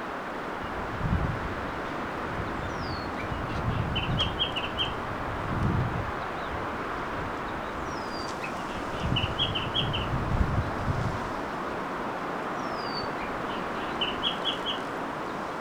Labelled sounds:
Chestnut-vented Warbler (Curruca subcoerulea)
- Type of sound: call